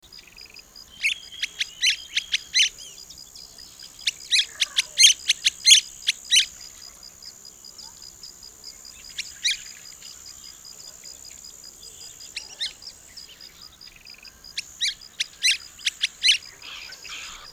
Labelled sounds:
African Pygmy Goose (Nettapus auritus)
- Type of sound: call
- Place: Lake Awassa, Ethiopia
- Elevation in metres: 1700
- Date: 2015-11-05 07:30